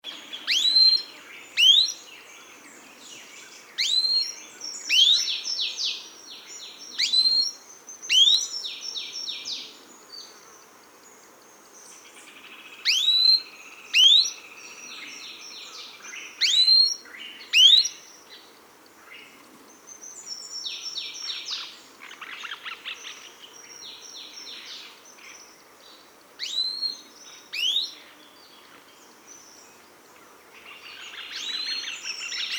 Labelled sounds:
Ochre-cheeked Spinetail (Synallaxis scutata)
- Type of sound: song
- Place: Pirapora, MG. Córrego dos Ovos, Brazil
- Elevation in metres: 500
- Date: 1999-12-17 15:17
- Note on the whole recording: gallery forest